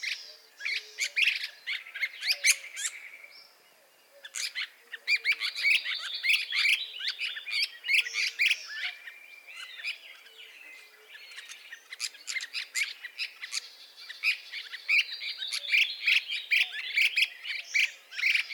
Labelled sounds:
Nutting's Flycatcher (Myiarchus nuttingi)
- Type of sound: call